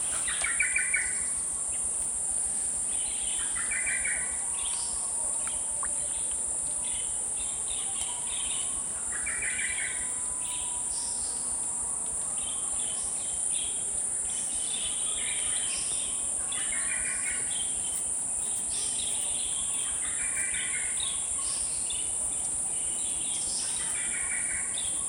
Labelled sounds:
Little Greenbul (Eurillas virens)
- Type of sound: call
- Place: Kouzounkpa, Zogbodomey, Zou, Benin
- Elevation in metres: 10
- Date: 2024-01-18 17:52